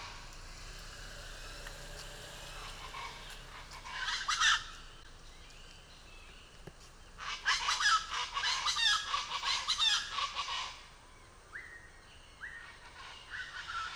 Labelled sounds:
Plain Chachalaca (Ortalis vetula)
- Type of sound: song